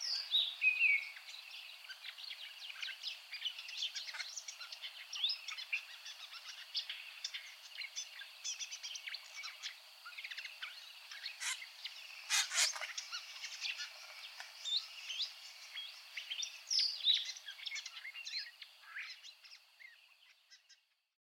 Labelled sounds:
Icterine Warbler (Hippolais icterina)
- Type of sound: song